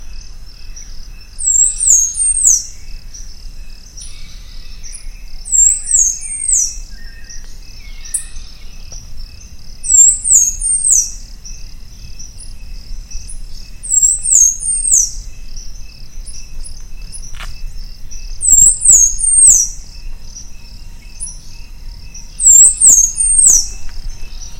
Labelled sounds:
Half-collared Sparrow (Arremon semitorquatus)
- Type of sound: song
- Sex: male
- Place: Estação Ecológica Juréia-Itatins, Peruíbe, São Paulo -SP, Brazil
- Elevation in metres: 60
- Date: 2012-10-19 15:00
- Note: Bird singing in the forest near the unpaved road